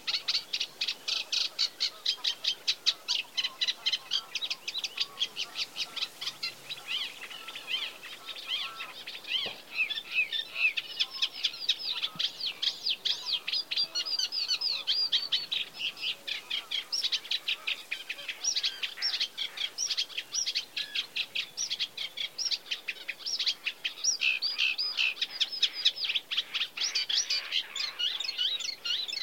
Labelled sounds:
Eurasian Reed Warbler (Acrocephalus scirpaceus)
- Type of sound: song